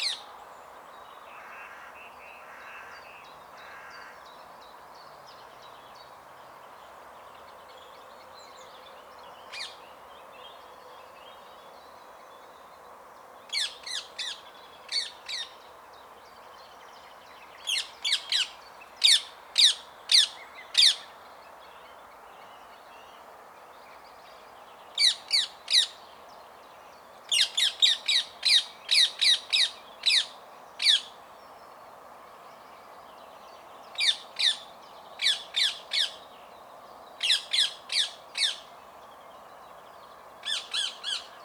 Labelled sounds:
Rose-ringed Parakeet (Psittacula krameri)